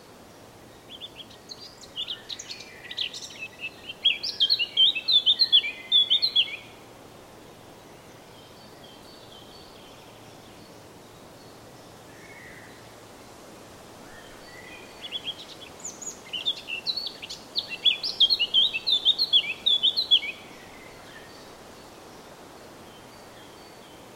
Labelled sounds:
Eurasian Blackcap (Sylvia atricapilla)